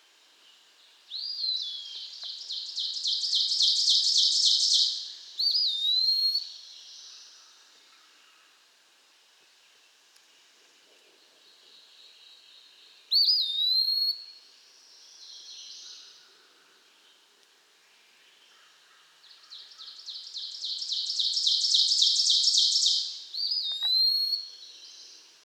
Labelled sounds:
Ovenbird (Seiurus aurocapilla)
- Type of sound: song